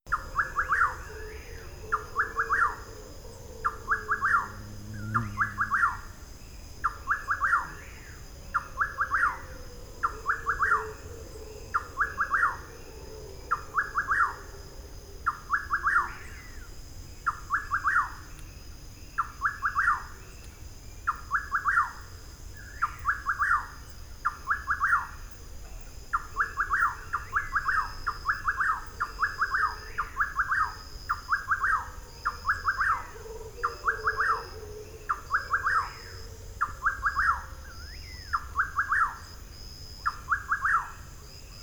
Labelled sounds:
Rufous Nightjar (Antrostomus rufus)
- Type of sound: call, song
- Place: Finca Bayano (La Jagua Marsh), Panama
- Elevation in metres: 0
- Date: 2018-01-19 06:20
- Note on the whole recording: I approached in semi-darkness to what seemed to be about 20 m from the singing bird. He sped-up his song for a bit starting at 0:25, voiced some grunting calls starting at 1:07, was joined in song by another Rufous Nightjar at about 1:33, and the other nightjar voiced some grunting calls starting at 2:20. The recording stops when the birds stopped singing. (The buzzing was from the many mosquitoes attacking me. The roaring was from howler monkeys.)